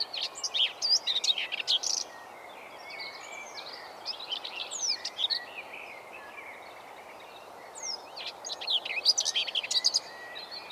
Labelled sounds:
Common Whitethroat (Curruca communis)